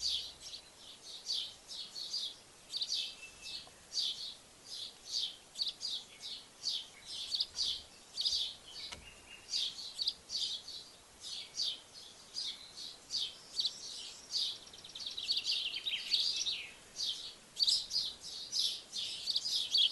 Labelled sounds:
House Sparrow (Passer domesticus)